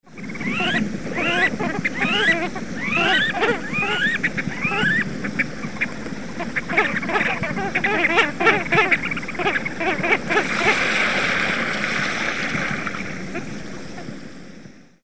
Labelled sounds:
Chiloe Wigeon (Mareca sibilatrix)
- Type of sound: call
- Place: PN Lago Puelo, Chubut, Argentina